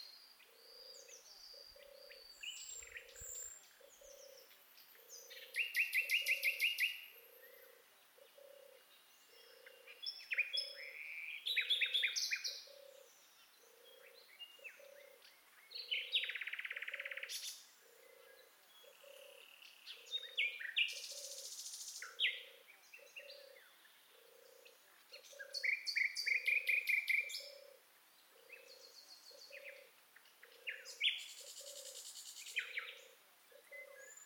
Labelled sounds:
European Turtle Dove (Streptopelia turtur)
- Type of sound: song